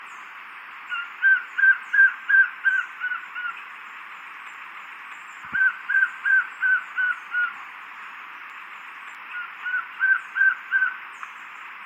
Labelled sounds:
White-bearded Antshrike (Biatas nigropectus)
- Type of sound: song
- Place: Itatiaia - RJ, Brazil
- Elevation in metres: 940
- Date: 2012-04-07 10:34